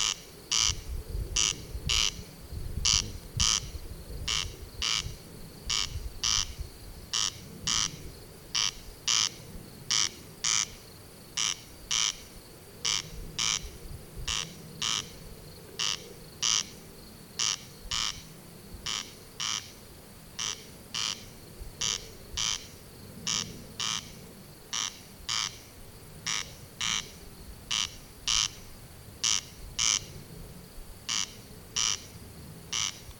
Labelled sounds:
Corn Crake (Crex crex)
- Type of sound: song